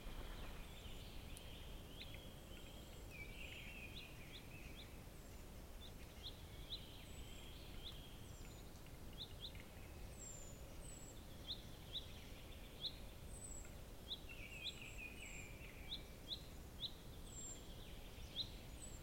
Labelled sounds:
Common Chaffinch (Fringilla coelebs)